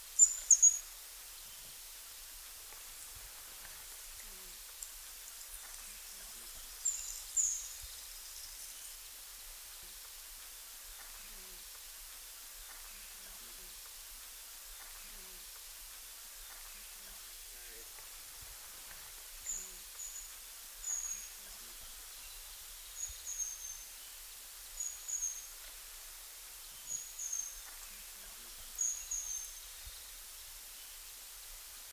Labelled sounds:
African Dwarf Kingfisher (Ispidina lecontei)